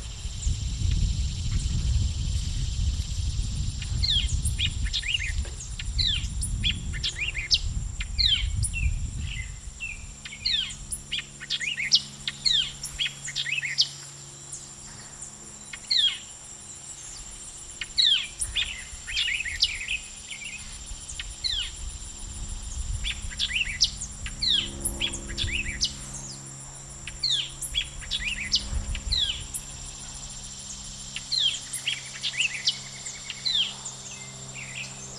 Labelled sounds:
White-eyed Vireo (Vireo griseus)
- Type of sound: song